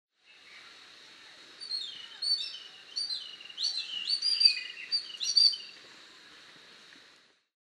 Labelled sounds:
Yellow-billed Babbler (Argya affinis)